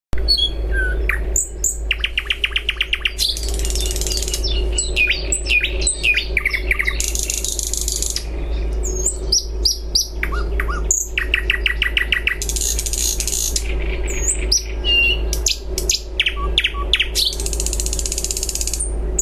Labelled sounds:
Thrush Nightingale (Luscinia luscinia)
- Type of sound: song
- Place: Mykolaivs'kyi district, Lviv Oblast, Ukraine
- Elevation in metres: 240
- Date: 2017-05-11 21:00